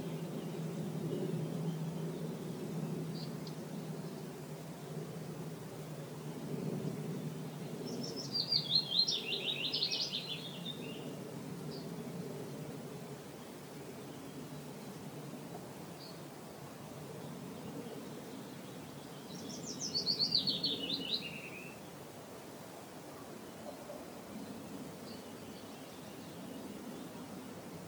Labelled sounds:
Willow Warbler (Phylloscopus trochilus)
- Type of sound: song